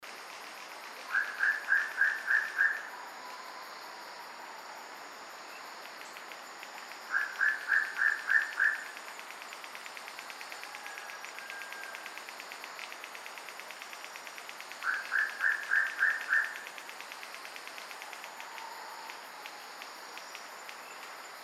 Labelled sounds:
Azure-breasted Pitta (Pitta steerii)
- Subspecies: coelestis
- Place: Trail to plateau, Samar National Park HQ, Eastern Visayas, Philippines
- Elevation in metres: 260
- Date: 2020-02-17 16:05